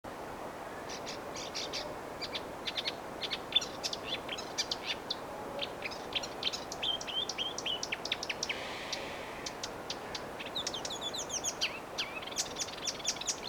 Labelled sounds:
Marsh Warbler (Acrocephalus palustris)
- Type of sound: song
- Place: Warszawa, Wyścigi, Poland
- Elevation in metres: 100
- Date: 2012-05-23 12:51